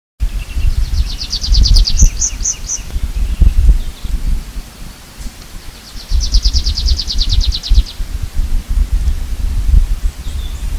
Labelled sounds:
Tree Pipit (Anthus trivialis)
- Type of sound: song
- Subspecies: trivialis
- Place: Chernyovi Bachiyi, Koprivshtitsa, Sofia Province, Bulgaria
- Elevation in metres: 1200
- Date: 2015-04-25 13:49